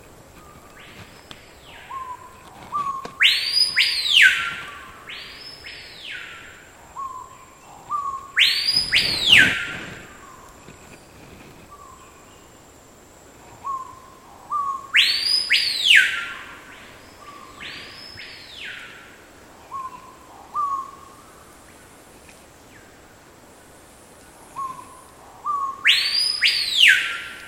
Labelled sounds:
Screaming Piha (Lipaugus vociferans)
- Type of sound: song
- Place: Parque Ecológico de Gunma, Santa Bárbara do Pará, State of Pará, Brazil
- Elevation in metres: 40
- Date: 2014-10-27 08:50